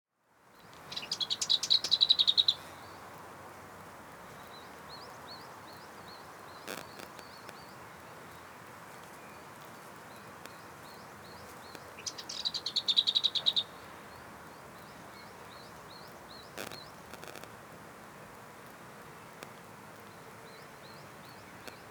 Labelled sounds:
Lesser Whitethroat (Curruca curruca)
- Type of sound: call, song
- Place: Pink Restaurant, Siah Bisheh, Mazandaran Province, Iran
- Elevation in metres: 2200
- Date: 2022-04-18 10:55
- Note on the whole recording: Same bird as XC723182. High-pass filtered. zf8 + smart mini pluggy em272. A lot of interference (my phone was not in airplane mode)